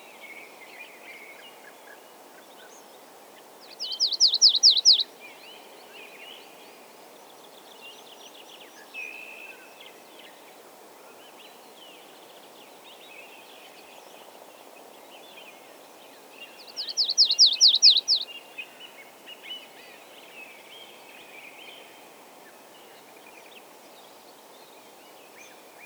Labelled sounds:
Tree Pipit (Anthus trivialis)
- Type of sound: song